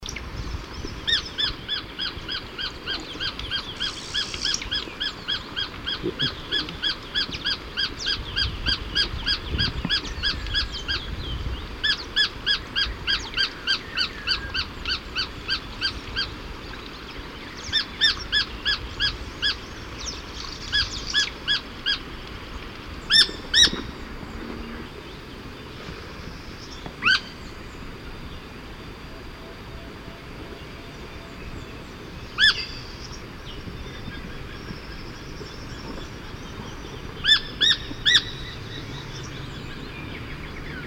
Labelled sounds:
Black-billed Treehunter (Thripadectes melanorhynchus)
- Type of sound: song
- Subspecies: melanorhynchus
- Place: Napo: km 11.6 Narupa-Loreto road, Ecuador
- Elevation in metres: 1300
- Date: 1991-12-16 07:30